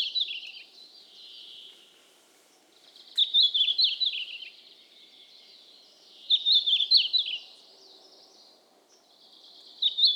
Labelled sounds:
Red-flanked Bluetail (Tarsiger cyanurus)
- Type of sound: song